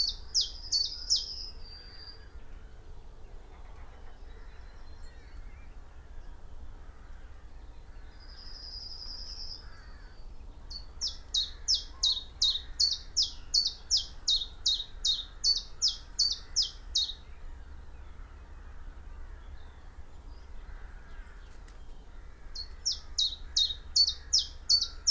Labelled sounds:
Carrion Crow (Corvus corone)